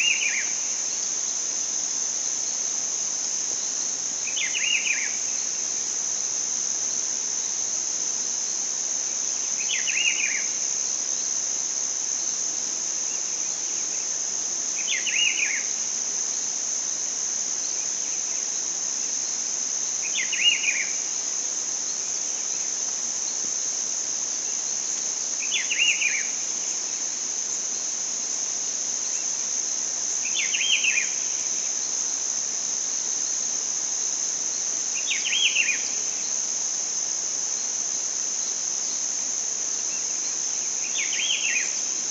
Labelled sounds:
Rufous-browed Peppershrike (Cyclarhis gujanensis)
- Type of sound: song